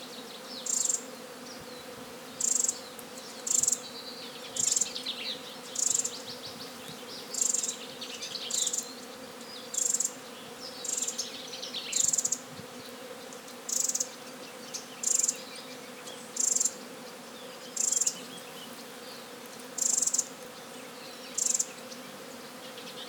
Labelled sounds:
Pacific Wren (Troglodytes pacificus)
- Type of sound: call